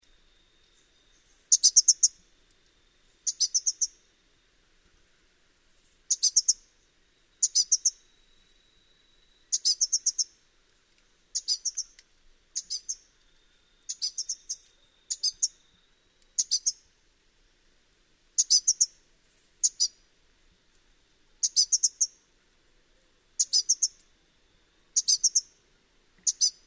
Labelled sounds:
African Dusky Flycatcher (Muscicapa adusta)
- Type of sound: call
- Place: Ruhija, Bwindi Impenetrable Forest, Kisoro, Western Region, Uganda
- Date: 2022-06-29 18:00